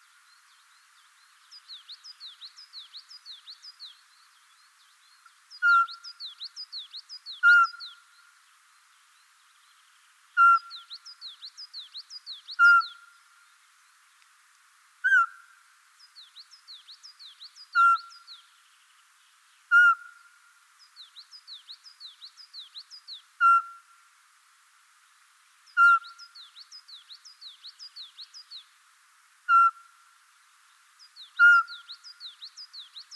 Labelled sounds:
Eurasian Pygmy Owl (Glaucidium passerinum)
- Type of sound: song